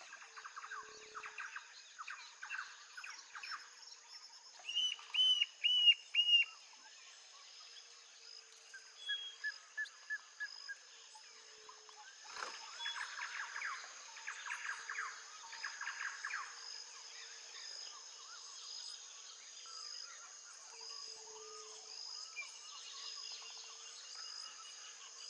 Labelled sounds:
Narrow-billed Woodcreeper (Lepidocolaptes angustirostris)